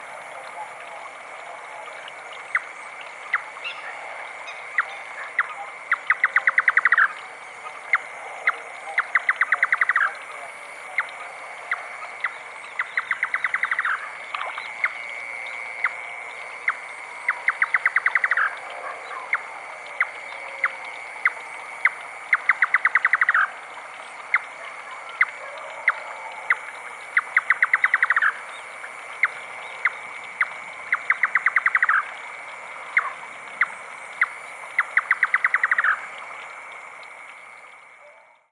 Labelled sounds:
Indian Nightjar (Caprimulgus asiaticus)
- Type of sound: song